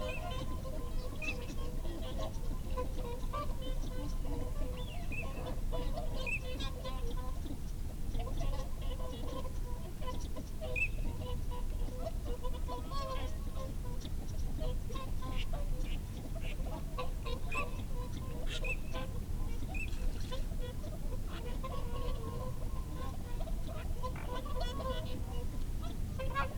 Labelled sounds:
Whooper Swan (Cygnus cygnus)